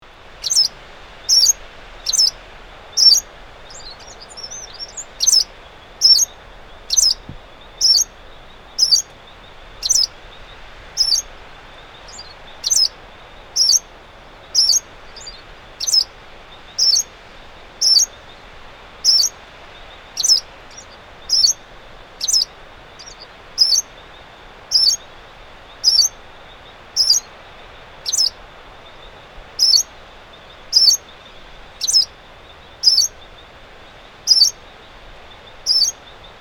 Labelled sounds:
Tepui Wren (Troglodytes rufulus)
- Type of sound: song
- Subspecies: rufulus
- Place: Cerro Roraima base camp, Bolivar, Venezuela
- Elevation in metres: 2200
- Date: 2008-07-02 16:10
- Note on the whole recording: song from the other bird of this pair audable in the background; lots of water noise at this location